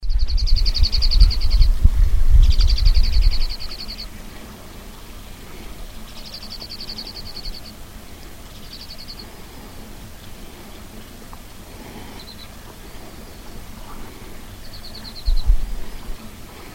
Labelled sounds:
Karoo Eremomela (Eremomela gregalis)
- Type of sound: alarm call
- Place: Aberdeen Plain, Western District, Eastern Cape, South Africa
- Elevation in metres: 750
- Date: 2015-05-31 10:30